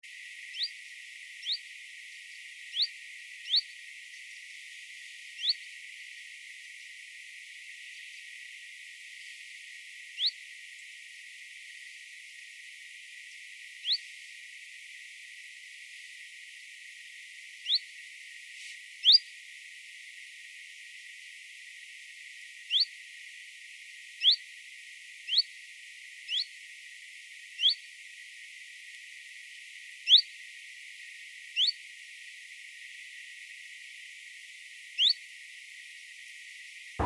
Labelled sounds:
Common Chiffchaff (Phylloscopus collybita)
- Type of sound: call
- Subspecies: caucasicus
- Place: Elbrusskiy rayon, Kabardino-Balkarskaya Republits, Russian Federation
- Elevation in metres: 1600
- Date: 2016-10-12 16:30